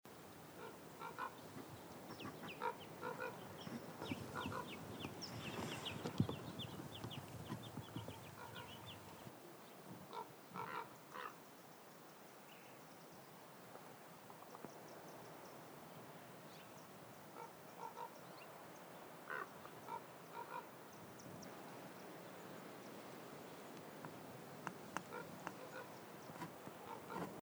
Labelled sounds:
Northern Raven (Corvus corax)
- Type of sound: call
- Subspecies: clarionensis
- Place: Isla Santa Catalina, Baja California Sur, Mexico
- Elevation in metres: 80
- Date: 2019-02-16 10:30